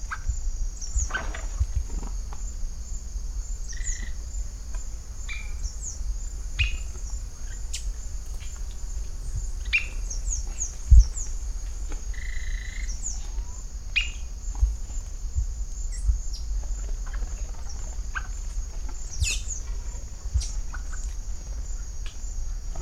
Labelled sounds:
Chestnut-vented Conebill (Conirostrum speciosum)